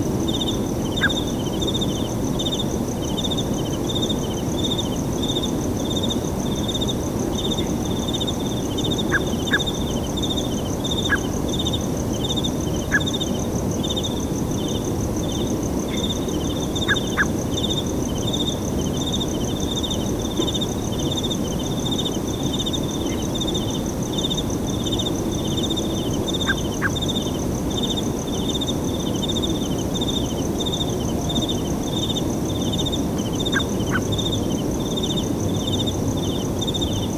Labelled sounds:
Common Poorwill (Phalaenoptilus nuttallii)
- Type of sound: flight call